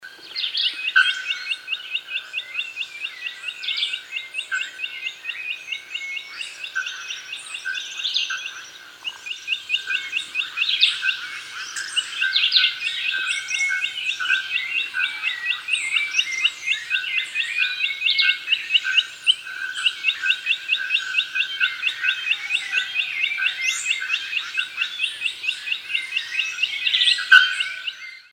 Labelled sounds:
Piratic Flycatcher (Legatus leucophaius)
- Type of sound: call
- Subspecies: leucophaius
- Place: Itanhaem. Chacaras Bopiranga, Brazil
- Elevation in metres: 10
- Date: 2001-10-03 06:09
- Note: Humid forest on white sand